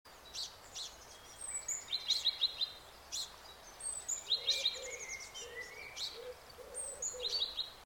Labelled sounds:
Great Tit (Parus major)
- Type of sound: call
- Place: río jándula, sierra de andújar, jaén, andalucía, Spain
- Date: 2017-04-19